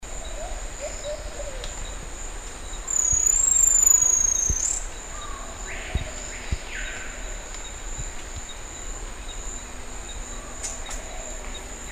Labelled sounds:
Golden-crowned Spadebill (Platyrinchus coronatus)
- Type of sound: song
- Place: Itaituba, Para, Brazil
- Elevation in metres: 180
- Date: 2012-10-01 09:30